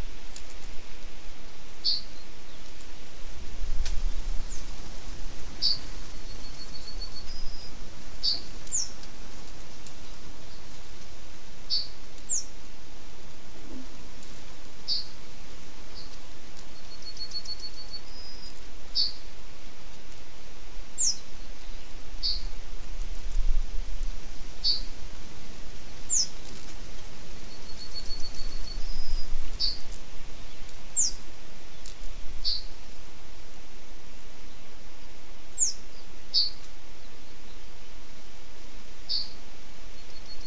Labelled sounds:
Yellowhammer (Emberiza citrinella)
- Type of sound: call